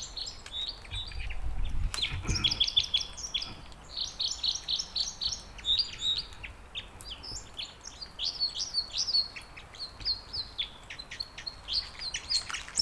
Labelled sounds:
Red Crossbill (Loxia curvirostra)